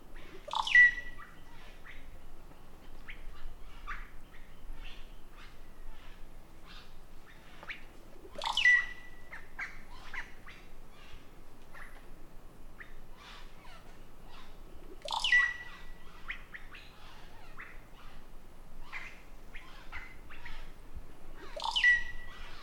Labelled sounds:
Russet-backed Oropendola (Psarocolius angustifrons)
- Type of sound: song
- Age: adult
- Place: Cabañas San Isidro, Cosanga, Quijos, Napo, Ecuador
- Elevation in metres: 2100
- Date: 2022-07-15 11:00